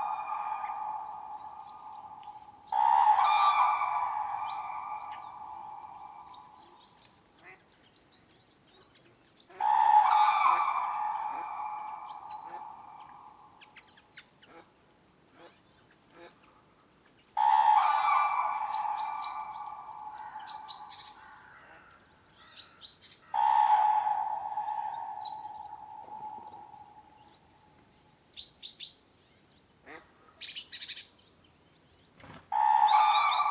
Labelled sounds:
Common Crane (Grus grus)
- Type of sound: call